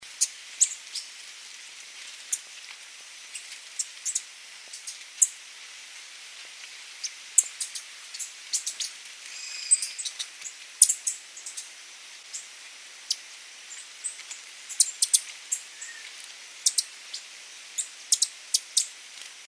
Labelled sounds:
Red-necked Tanager (Tangara cyanocephala)
- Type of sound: call
- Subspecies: cyanocephala
- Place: RPPN Serra Bonita, Camacan, BA, Brazil
- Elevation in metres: 850
- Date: 2007-09-25 14:59
- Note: Several birds feeding in a low fruiting bush